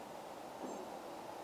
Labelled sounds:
Spotted Flycatcher (Muscicapa striata)
- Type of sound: nocturnal flight call
- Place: Coventry (near Allesley), West Midlands, England, United Kingdom
- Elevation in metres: 100
- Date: 2023-09-10 00:07
- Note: Not sure if this is a robin or something more interesting. Unfortunately the call is obscured a bit by a low frequency noise that happened at almost exactly the same time